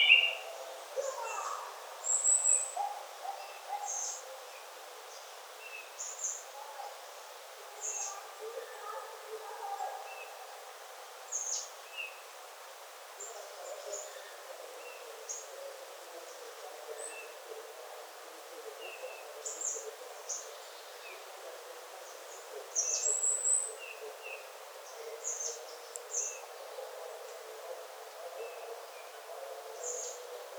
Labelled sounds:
Marsh Tit (Poecile palustris)
- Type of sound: call